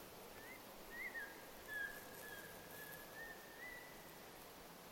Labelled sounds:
Eurasian Pygmy Owl (Glaucidium passerinum)
- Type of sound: call
- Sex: male
- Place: Gmina Mirsk (near Mirsk), lwówecki, Dolnośląskie, Poland
- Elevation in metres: 360
- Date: 2020-11-13 16:30
- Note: location inaccurate